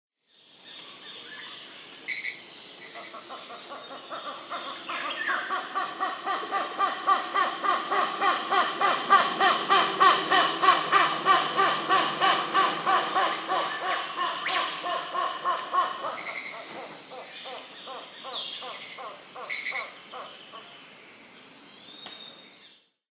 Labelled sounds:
Blyth's Hornbill (Rhyticeros plicatus)
- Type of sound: call
- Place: Kaitare'ei, Kunua District, Autonomous Region of Bougainville, Papua New Guinea
- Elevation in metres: 700
- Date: 2019-10-24 07:35